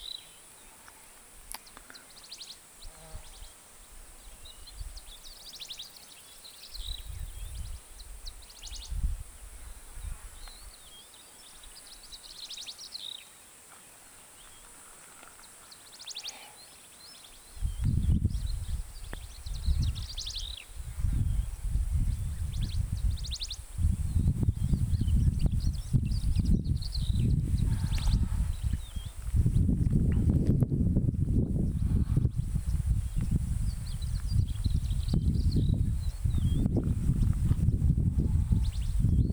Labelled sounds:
Cape Grassbird (Sphenoeacus afer)
- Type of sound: call